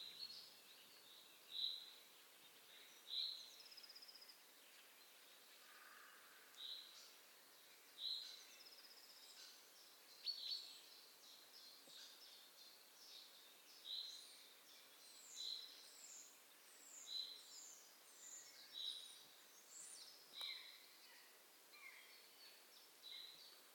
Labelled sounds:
Common Chaffinch (Fringilla coelebs)